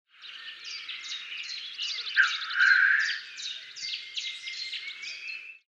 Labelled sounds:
Black Grouse (Lyrurus tetrix)
- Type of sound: call
- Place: Le Dévoluy, Hautes-Alpes, Provence-Alpes-Côte d'Azur, France
- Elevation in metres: 1000
- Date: 2011-05-17